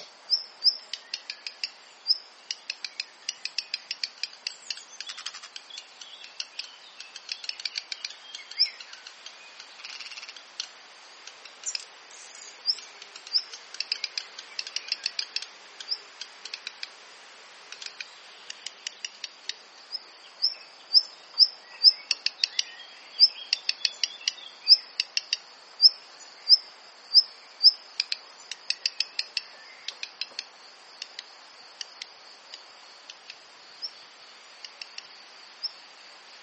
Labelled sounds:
Black Redstart (Phoenicurus ochruros)
- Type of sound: call